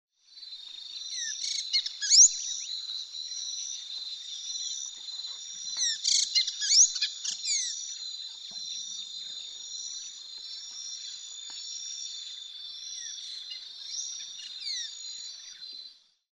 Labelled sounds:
Swamp Flycatcher (Muscicapa aquatica)
- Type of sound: song
- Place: Lake Mweru around Chabilikila, Luapula province, Zambia
- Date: 2016-09-18 05:30